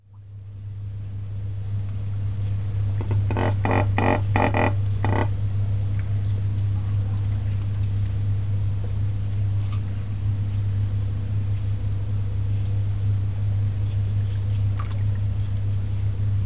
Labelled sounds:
Spotted Shag (Phalacrocorax punctatus)
- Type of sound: call, bill clapping, wing beats
- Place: Tawhitinui, Marlborough District, Marlborough, New Zealand
- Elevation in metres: 20
- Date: 2021-07-20 15:00